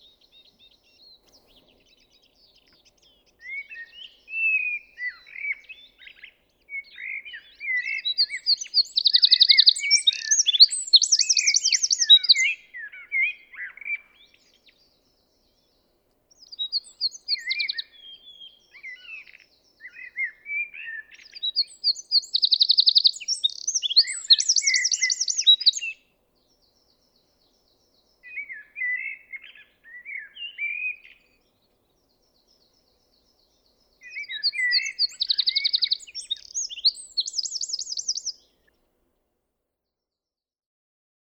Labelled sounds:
Eurasian Wren (Troglodytes troglodytes)
- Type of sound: song